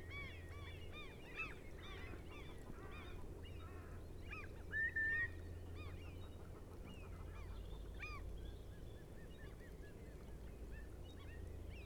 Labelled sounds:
Eurasian Curlew (Numenius arquata)